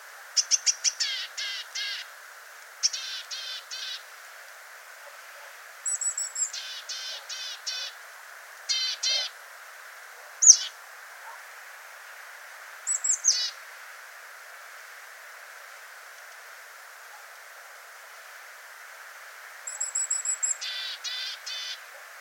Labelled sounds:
Willow Tit (Poecile montanus)
- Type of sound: alarm call, call
- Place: Straumsbukta SNI, Norway
- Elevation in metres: 10
- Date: 2015-02-15 07:00